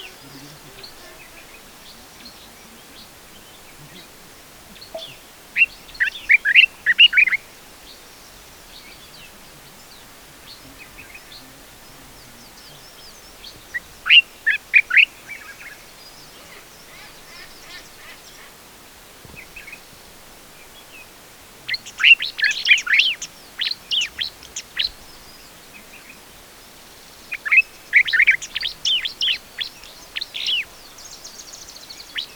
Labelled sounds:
Dark-capped Bulbul (Pycnonotus tricolor)
- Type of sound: song